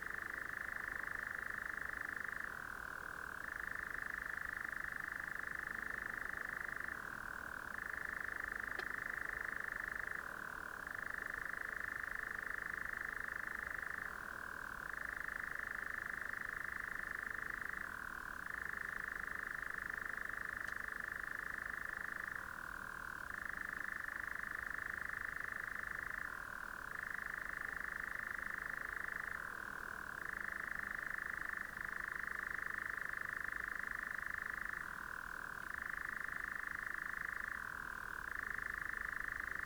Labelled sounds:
European Nightjar (Caprimulgus europaeus)